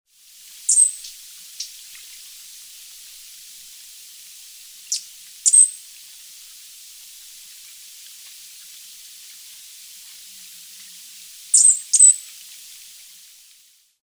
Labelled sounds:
Green-backed Firecrown (Sephanoides sephaniodes)
- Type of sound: song
- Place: PN Lanin-Quila-Quina, Neuquen, Argentina
- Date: 2002-01-30